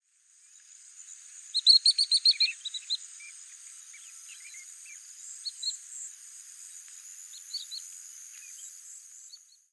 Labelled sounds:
Pacific Golden Plover (Pluvialis fulva)
- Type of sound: flight call
- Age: adult
- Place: Chui Chak Paddyfields, Perak, Malaysia
- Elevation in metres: 20
- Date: 2024-01-28 12:00